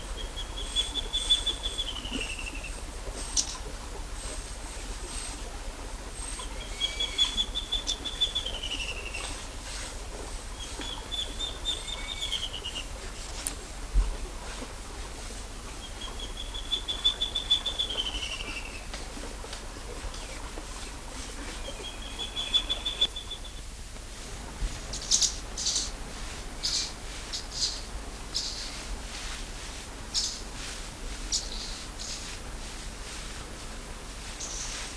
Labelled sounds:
Rufous-faced Antbird (Myrmelastes rufifacies)
- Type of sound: call